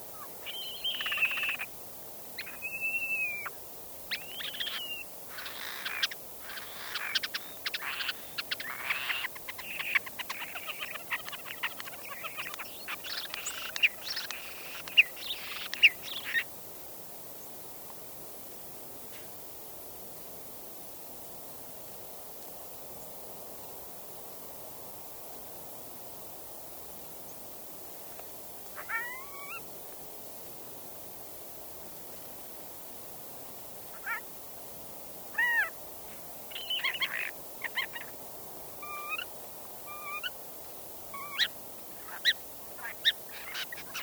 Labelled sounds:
Common Starling (Sturnus vulgaris)